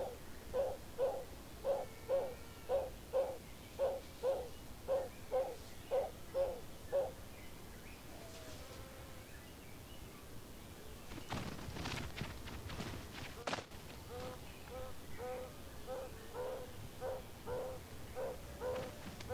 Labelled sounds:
Narina Trogon (Apaloderma narina)